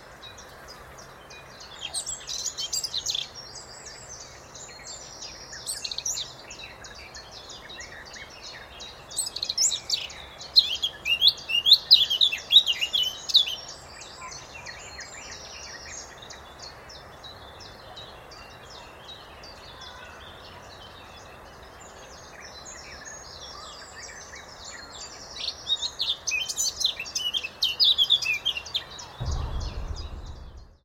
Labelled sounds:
Eurasian Blackcap (Sylvia atricapilla)
- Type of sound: song